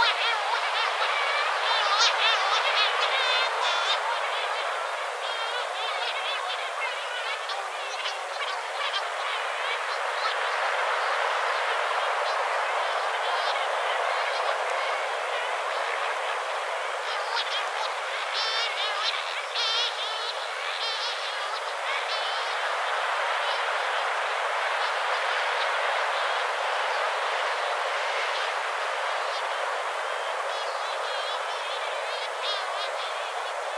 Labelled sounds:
Cory's Shearwater (Calonectris borealis)